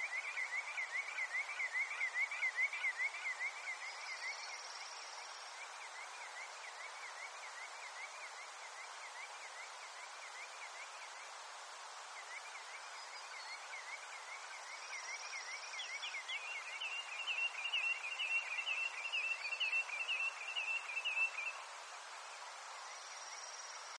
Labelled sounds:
Greater Yellowlegs (Tringa melanoleuca)
- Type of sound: call